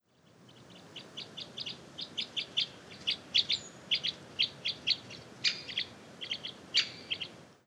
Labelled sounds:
Red Crossbill (Loxia curvirostra)
- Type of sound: flight call
- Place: Överrödå, Umeå, Västerbottens län, Sweden
- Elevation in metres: 280
- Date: 2022-01-21 11:30